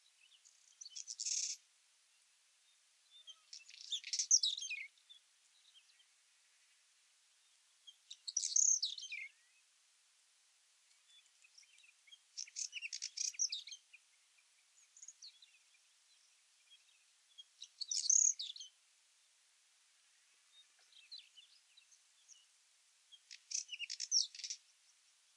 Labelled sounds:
Whinchat (Saxicola rubetra)
- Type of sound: song
- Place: Lawki Swamp, Biebrza NP, Gm. Trzcianne, moniecki, podlaskie, Poland
- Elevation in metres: 100
- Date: 2020-06-21 08:30